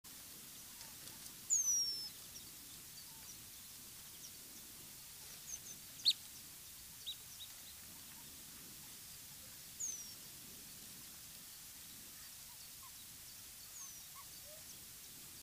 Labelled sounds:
Eurasian Penduline Tit (Remiz pendulinus)
- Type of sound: call
- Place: brazo del este, sevilla, andalucía, Spain
- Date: 2016-01-22